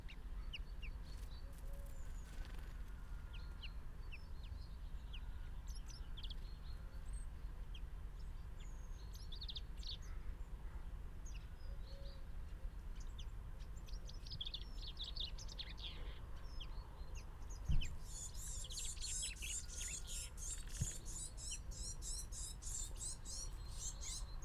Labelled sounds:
Common Chaffinch (Fringilla coelebs)
- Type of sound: call, song
- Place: Ryedale District (near Helperthorpe), North Yorkshire, England, United Kingdom
- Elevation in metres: 80
- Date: 2018-02-03 09:13